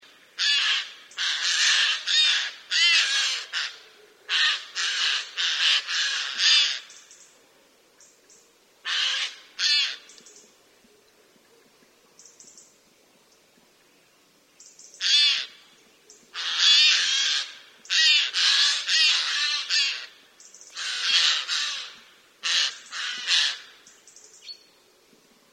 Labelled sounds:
Eurasian Jay (Garrulus glandarius)
- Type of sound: call
- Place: Navàs, El Bages, Catalunya, Spain
- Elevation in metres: 550
- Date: 2021-11-21 10:00